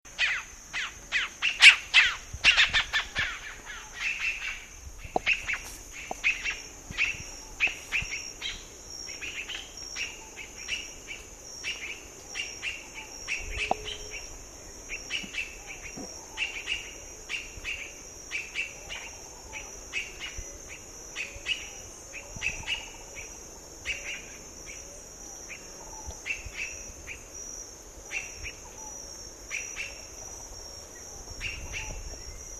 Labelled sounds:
Scarlet-throated Tanager (Compsothraupis loricata)
- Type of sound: call
- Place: Dianópolis, Tocantins State, Brazil
- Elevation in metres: 600
- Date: 2008-05-19 06:30